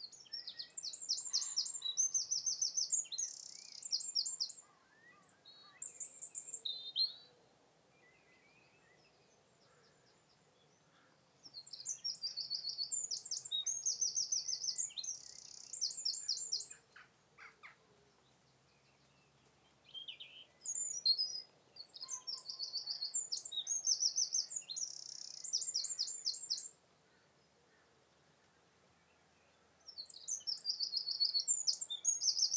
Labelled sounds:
Eurasian Wren (Troglodytes troglodytes)
- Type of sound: song